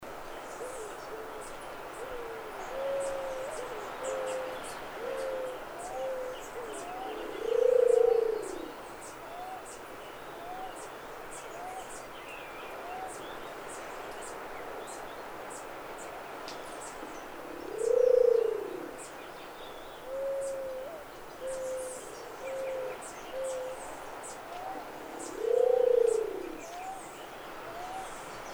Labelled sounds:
Scaly-naped Pigeon (Patagioenas squamosa)
- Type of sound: song
- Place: Grenadines, St Vincent & Grenadines
- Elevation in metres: 10
- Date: 2017-02-23 06:55